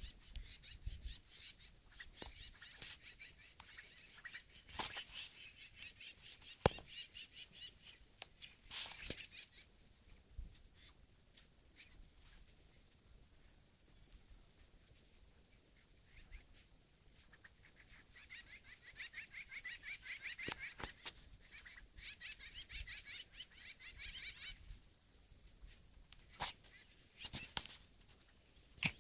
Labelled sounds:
Large Grey Babbler (Argya malcolmi)
- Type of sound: probably a territory fight with indian robin
- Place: Mondukuli, Dharmapuri, Tamil Nadu, India
- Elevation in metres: 358
- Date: 2014-02-11 07:30
- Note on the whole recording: A flock of 6 birds were sighted in a dry open landscape close to a dry river bed. Recording has not been altered